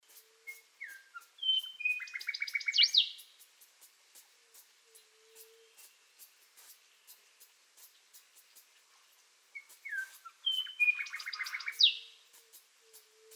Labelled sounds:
Sinaloa Wren (Thryophilus sinaloa)
- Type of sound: song
- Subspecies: cinereus
- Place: Arroyo La Aduana, Álamos, Sonora, Mexico
- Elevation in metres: 500
- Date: 2016-03-20 09:31
- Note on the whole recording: weird sounds are water spurting from a hole in a pipe, largely filtered